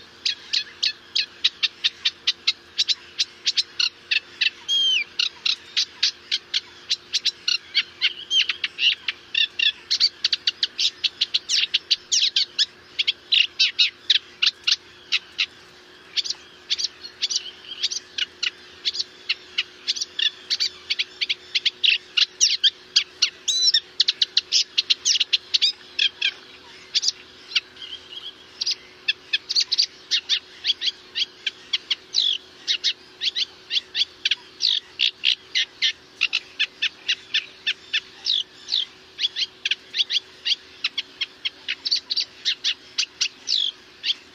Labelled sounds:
African Reed Warbler (Acrocephalus baeticatus)
- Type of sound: song